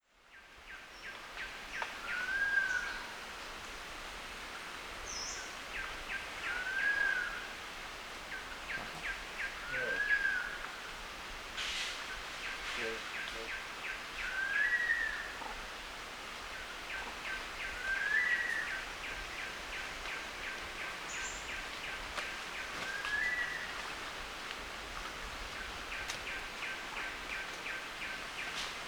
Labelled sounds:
Crested Serpent Eagle (Spilornis cheela)
- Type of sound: call
- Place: Khlong Suan, Khlong Saeng Wildlife Sanctuary, Suratthani Province, Thailand
- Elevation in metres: 110
- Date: 2016-01-14 07:05
- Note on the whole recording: Note the orioles near the end of the clip. A few human voices spliced out